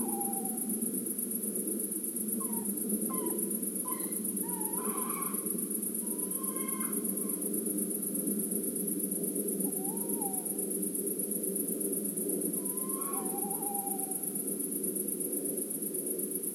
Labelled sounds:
Tawny Owl (Strix aluco)
- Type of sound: call